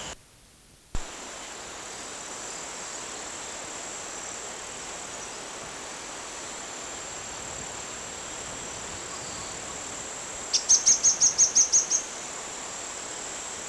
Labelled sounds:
Cryptic Warbler (Cryptosylvicola randrianasoloi)
- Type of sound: song